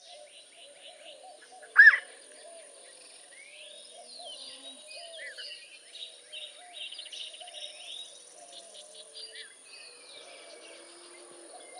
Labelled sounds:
Elegant Quail (Callipepla douglasii)